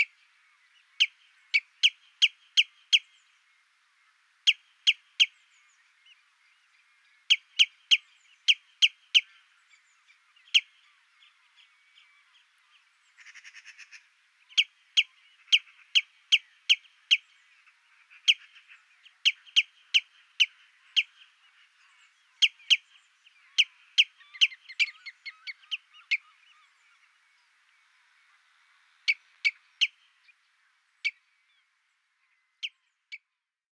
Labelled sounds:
Common Redshank (Tringa totanus)
- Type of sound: alarm call